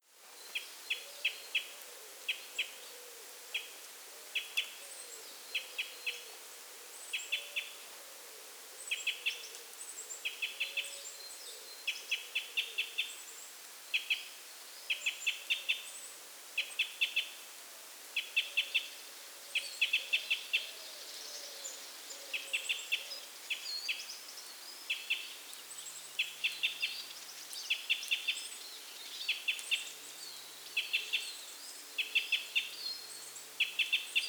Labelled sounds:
Red Crossbill (Loxia curvirostra)
- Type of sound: call
- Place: Saint-Privat-du-Fau, Lozère, Occitanie, France
- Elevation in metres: 1400
- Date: 2021-02-13 15:35
- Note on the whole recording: High-pass filtered (1000Hz, 12dB). m10 + internal mics